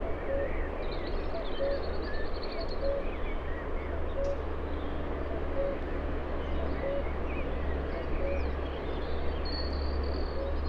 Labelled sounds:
Common Cuckoo (Cuculus canorus)
- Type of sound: song
- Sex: male
- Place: Arrondissement de Carcassonne (near Les Ilhes), Aude, Occitanie, France
- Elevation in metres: 420
- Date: 2023-04-06 20:00